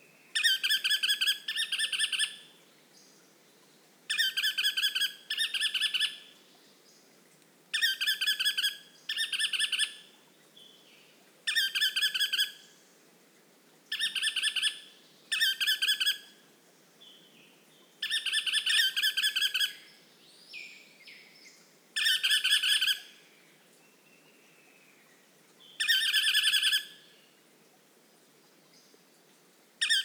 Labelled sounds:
White-eyed Foliage-gleaner (Automolus leucophthalmus)
- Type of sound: song